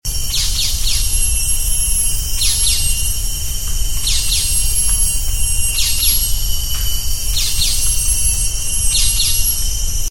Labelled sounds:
Blue-rumped Parrot (Psittinus cyanurus)
- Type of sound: call
- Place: Sungai Wain Protection Forest, East Kalimantan, Borneo, Indonesia
- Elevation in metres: 50
- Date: 2005-04-29
- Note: Morning. Primary forest in unburned part. A group foraging in the treetops